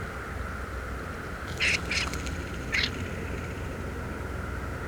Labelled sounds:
Common Snipe (Gallinago gallinago)
- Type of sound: flight call
- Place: Hyères, Var, Provence-Alpes-Côte d'Azur, France
- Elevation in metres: 0
- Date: 2018-02-23 10:30